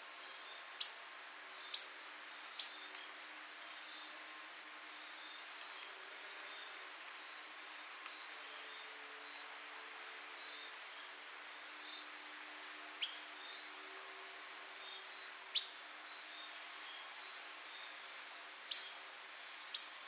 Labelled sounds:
Yellow-olive Flatbill (Tolmomyias sulphurescens)
- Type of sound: song